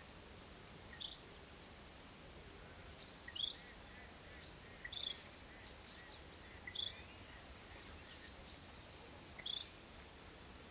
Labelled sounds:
Iberian Grey Shrike (Lanius meridionalis)
- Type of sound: song